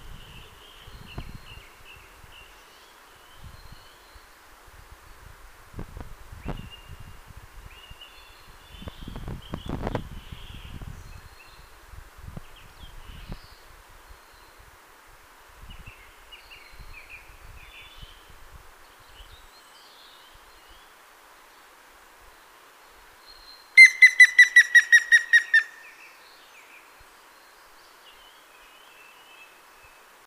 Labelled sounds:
Grey-headed Woodpecker (Picus canus)